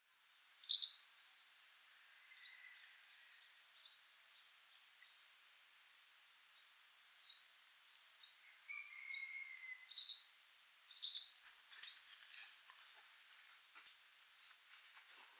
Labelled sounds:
Two-barred Warbler (Phylloscopus plumbeitarsus)
- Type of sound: call, song
- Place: Than Khok Maa, Vientiane Prefecture, Laos
- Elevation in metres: 220
- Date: 2020-12-14 09:15
- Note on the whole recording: Calling several times; song at 0:46